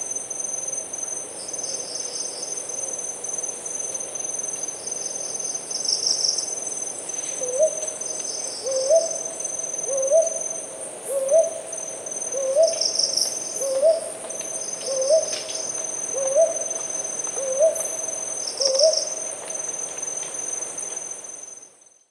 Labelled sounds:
Brown Hawk-Owl (Ninox scutulata)
- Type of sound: song